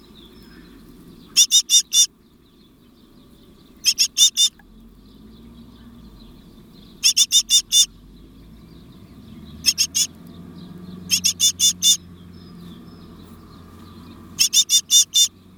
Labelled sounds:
Great Tit (Parus major)
- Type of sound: begging call